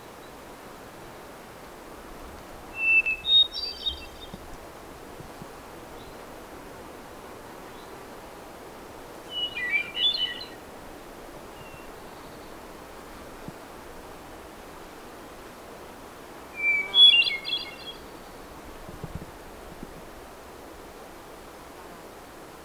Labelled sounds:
Hermit Thrush (Catharus guttatus)
- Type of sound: song